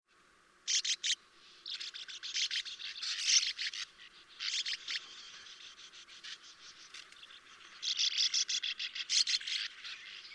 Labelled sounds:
Sand Martin (Riparia riparia)
- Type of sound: call
- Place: Hästekulla grustag, Tibro, Västergötland, Sweden
- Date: 2008-07-09
- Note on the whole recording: Calls from av colony